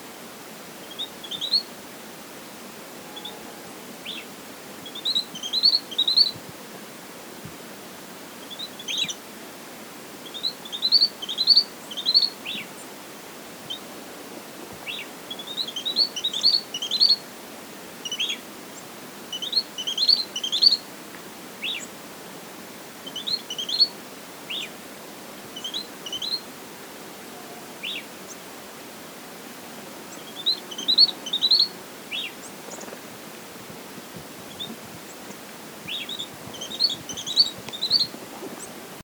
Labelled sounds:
Mouse-colored Thistletail (Asthenes griseomurina)
- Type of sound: double-trill